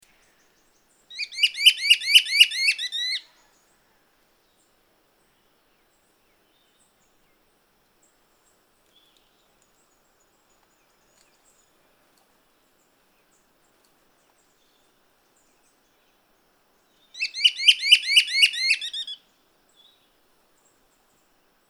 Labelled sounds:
Brown-billed Scythebill (Campylorhamphus pusillus)
- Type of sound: song
- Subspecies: pusillus
- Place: Chinapintza, Cordillera del Condor, Zamora-Chinchipe, Ecuador
- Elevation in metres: 1800
- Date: 2012-04-07 15:30